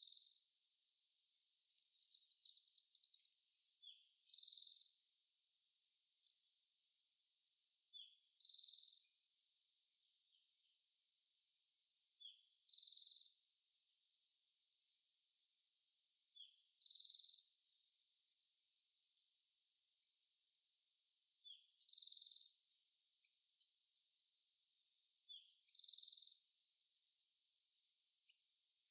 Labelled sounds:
Brown Creeper (Certhia americana)